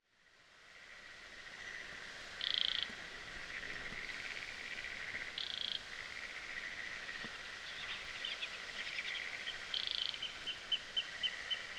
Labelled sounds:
Baillon's Crake (Zapornia pusilla)
- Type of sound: song
- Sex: male
- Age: adult
- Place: Amsterdam, Amsterdam, Noord-Holland, Netherlands
- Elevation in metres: 0
- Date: 2022-06-05 01:09
- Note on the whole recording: Territorial male